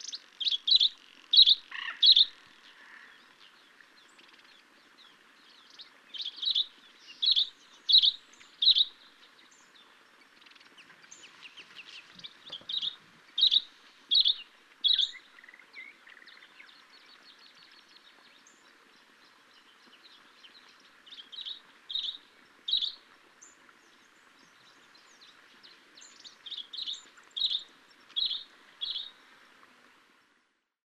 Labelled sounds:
Long-billed Crombec (Sylvietta rufescens)
- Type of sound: song